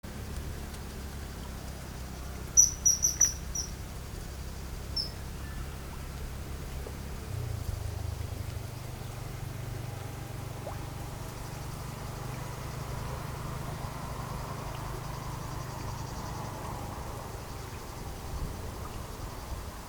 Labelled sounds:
Common Kingfisher (Alcedo atthis)
- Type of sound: call
- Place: Alushta, Russian Federation
- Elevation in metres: 160
- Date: 2016-08-05 19:00